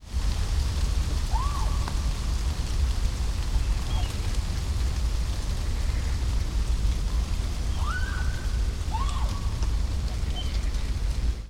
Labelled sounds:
Mute Swan (Cygnus olor)
- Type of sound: call
- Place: Groß-Gerau (near Riedstadt), Darmstadt, Hessen, Germany
- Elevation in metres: 80
- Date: 2020-11-14 12:00
- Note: group of ~10 with juvenil and adult